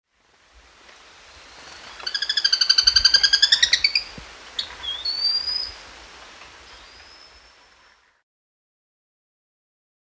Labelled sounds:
Olive Manakin (Xenopipo uniformis)
- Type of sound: song
- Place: La Escalera, Sierra de Lema, Bolívar, Venezuela
- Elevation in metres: 1800
- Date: 2006-12-02